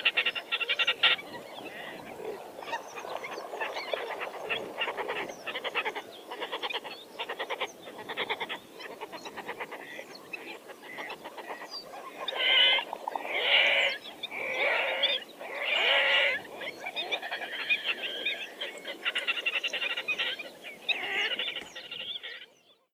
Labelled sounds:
Red-necked Grebe (Podiceps grisegena)
- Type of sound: call